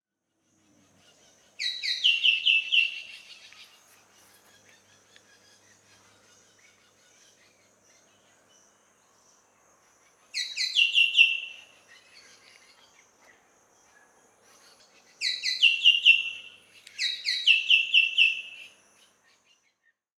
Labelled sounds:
Spangled Drongo (Dicrurus bracteatus)
- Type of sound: call
- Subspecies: bracteatus
- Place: Cairns Botanical Garden, Queensland, Australia
- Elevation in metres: 0
- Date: 2017-01-22 09:00